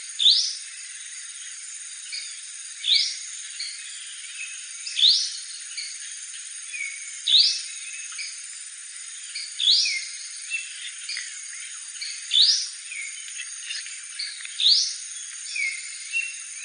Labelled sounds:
White-winged Shrike-Tanager (Lanio versicolor)
- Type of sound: call
- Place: Cristalino Jungle Lodge, MT, Brazil
- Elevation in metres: 260
- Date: 2018-08-12 18:00